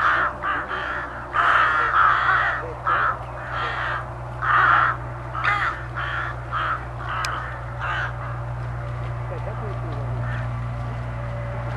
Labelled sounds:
Rook (Corvus frugilegus)
- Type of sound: call